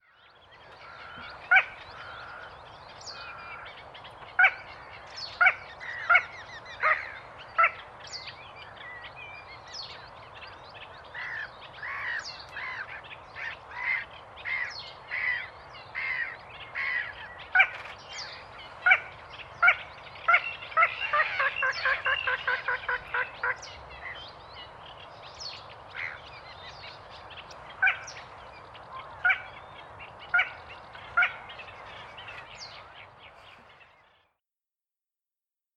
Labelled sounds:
Little Crake (Zapornia parva)
- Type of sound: song
- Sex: male
- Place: Vanhankaupunginlahti, Helsinki, Uusimaa, Finland
- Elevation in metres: 0
- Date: 2020-05-19 20:10